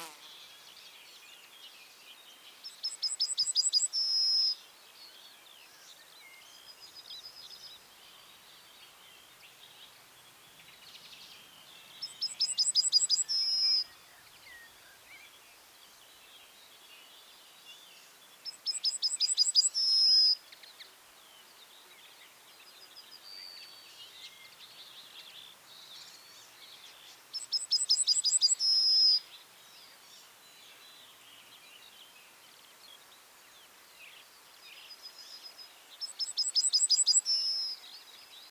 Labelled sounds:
Yellowhammer (Emberiza citrinella)
- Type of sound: song